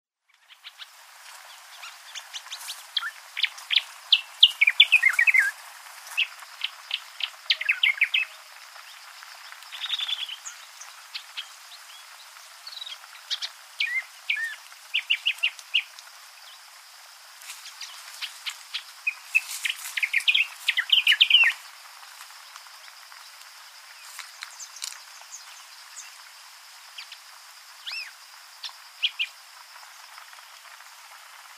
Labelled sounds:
Moustached Grass Warbler (Melocichla mentalis)
- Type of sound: song
- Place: Kavirondo Escarpment, Kenya
- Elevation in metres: 1300
- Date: 2012-02-18 18:30